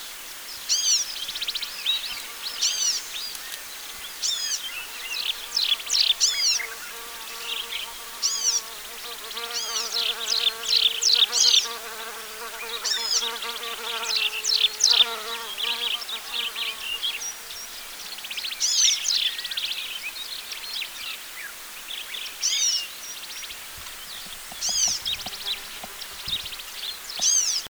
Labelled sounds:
Churring Cisticola (Cisticola njombe)